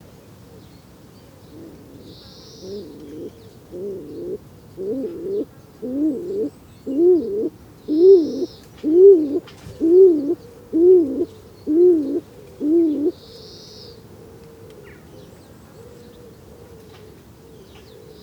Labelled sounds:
Stock Dove (Columba oenas)
- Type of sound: song
- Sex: male
- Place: Hessay, York, England, United Kingdom
- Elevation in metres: 20
- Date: 2022-07-18 08:00
- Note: song of male by nest; unmodified recording, mic in tree next to bird